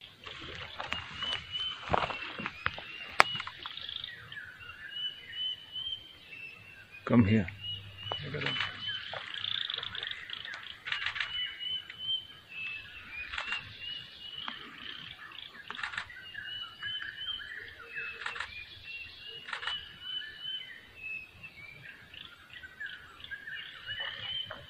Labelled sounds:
White-starred Robin (Pogonocichla stellata)
- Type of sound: call
- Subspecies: guttifer
- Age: adult
- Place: Loitokitok forest community, Kajiado County, Kenya
- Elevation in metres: 1900
- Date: 2021-12-05 8:21